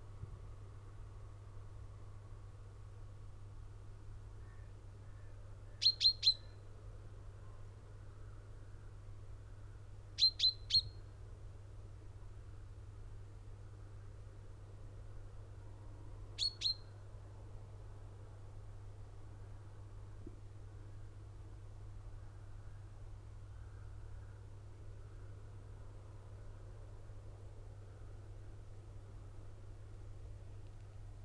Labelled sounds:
Common Chaffinch (Fringilla coelebs)
- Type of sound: call